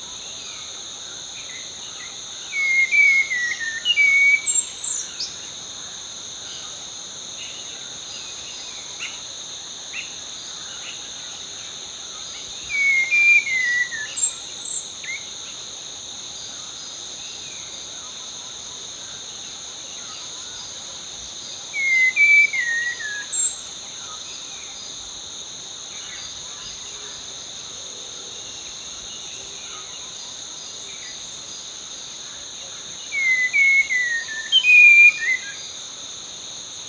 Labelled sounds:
Spot-winged Thrush (Geokichla spiloptera)
- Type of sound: song